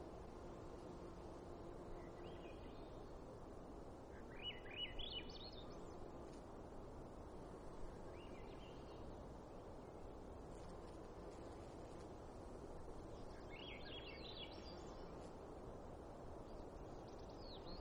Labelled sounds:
Swainson's Thrush (Catharus ustulatus)
- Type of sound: song